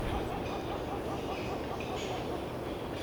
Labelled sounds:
Seychelles Blue Pigeon (Alectroenas pulcherrimus)
- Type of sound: song
- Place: Cousin Island Special Reserve, Seychelles
- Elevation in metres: 20
- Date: 2022-03-04 15:30